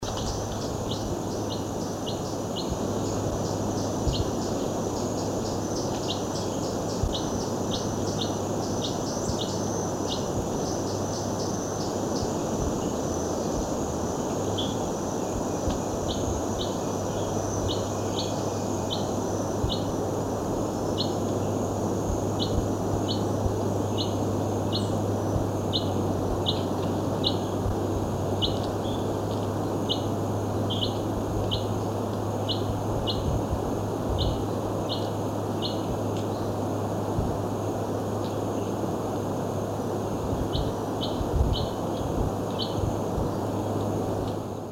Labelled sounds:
Choco Tyrannulet (Zimmerius albigularis)
- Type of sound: song
- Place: Pichincha: ridge between Río Mindo and Río Nambillo, 3 km SE Mindo, Ecuador
- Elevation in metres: 1545
- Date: 2002-07-06 13:00